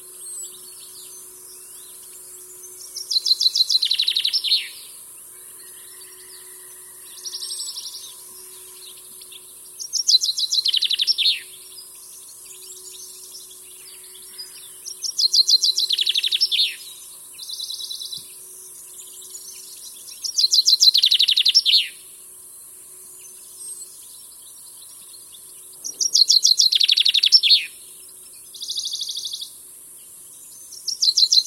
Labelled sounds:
Common Chaffinch (Fringilla coelebs)
- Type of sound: song